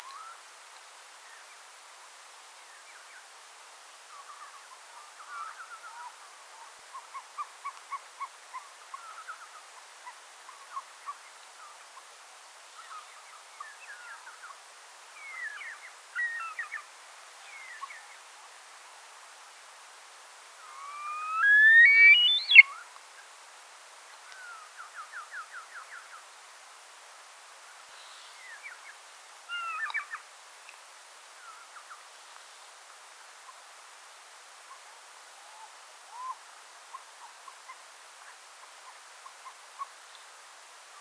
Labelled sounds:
Caucasian Snowcock (Tetraogallus caucasicus)
- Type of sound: call, song
- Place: Tetnudi, Samegrelo-Zemo Svaneti, Georgia
- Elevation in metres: 3100
- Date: 2021-09-27 09:00